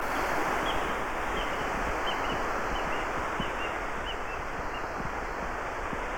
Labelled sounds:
Strong-billed Woodcreeper (Xiphocolaptes promeropirhynchus)
- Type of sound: song
- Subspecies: promeropirhynchus
- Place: Páramo del Zumbador, Tachira, Venezuela
- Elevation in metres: 2500
- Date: 1996-12-19 06:00
- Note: ID certainty 100%. (Archiv. tape 49 side A track 14 seq. A)